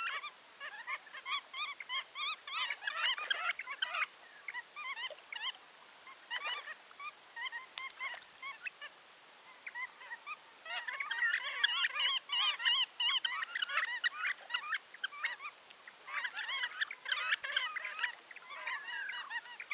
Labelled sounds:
Hooded Grebe (Podiceps gallardoi)